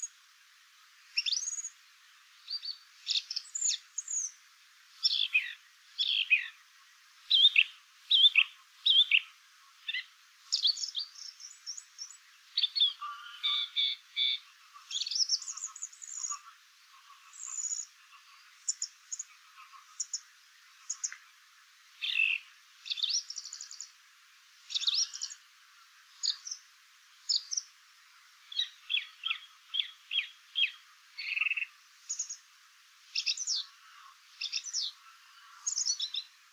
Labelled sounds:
Song Thrush (Turdus philomelos)
- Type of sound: song